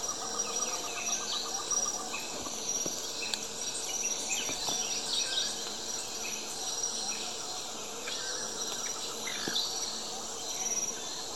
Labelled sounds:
Slaty-headed Tody-Flycatcher (Poecilotriccus sylvia)
- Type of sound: call